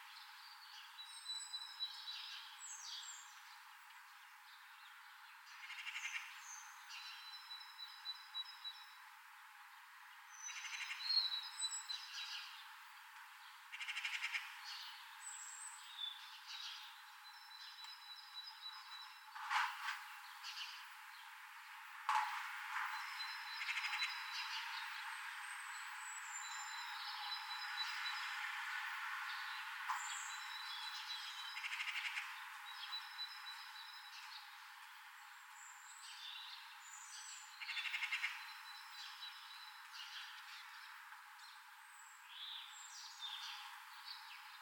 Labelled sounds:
Great Tit (Parus major)
- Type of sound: call